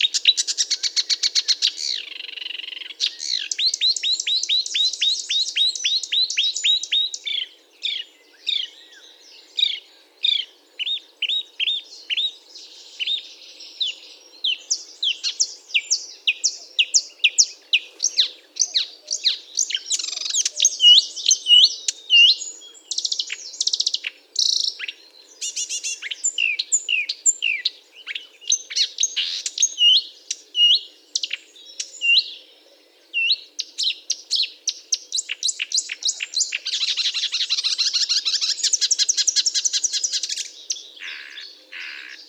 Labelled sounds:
Marsh Warbler (Acrocephalus palustris)
- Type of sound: song